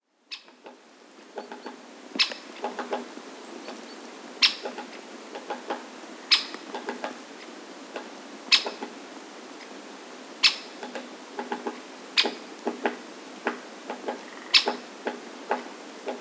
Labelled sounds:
Great Spotted Woodpecker (Dendrocopos major)
- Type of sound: call
- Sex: female
- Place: Gmina Kobiór (near Kobiór), pszczyński, śląskie, Poland
- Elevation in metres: 260
- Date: 2019-02-24 09:30
- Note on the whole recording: Mixed forest, high pass filter 250 Hz. ZOOM H1